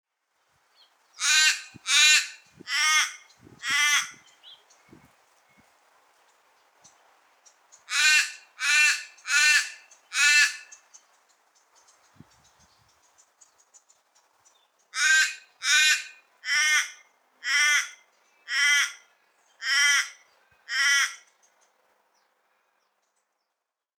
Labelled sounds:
Little Raven (Corvus mellori)
- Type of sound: call
- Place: Littlehampton, District Council of Mount Barker, South Australia, Australia
- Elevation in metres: 360
- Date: 2021-03-06 08:24